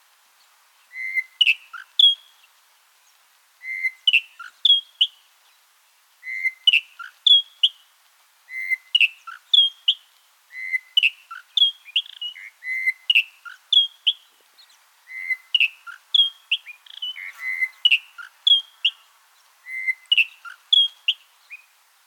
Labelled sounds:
Black-throated Whipbird (Psophodes nigrogularis)
- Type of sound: song
- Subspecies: nigrogularis
- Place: Cheynes, City of Albany, Western Australia, Australia
- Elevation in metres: 40
- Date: 2019-11-14 09:30
- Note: Audio extracted from Sony A7iii & 100-400mm Video